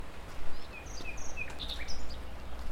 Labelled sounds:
Common Nightingale (Luscinia megarhynchos)
- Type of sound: call, subsong
- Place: Baix Camp (near Cambrils), Tarragona, Catalunya, Spain
- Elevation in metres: 0
- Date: 2020-06-11 11:30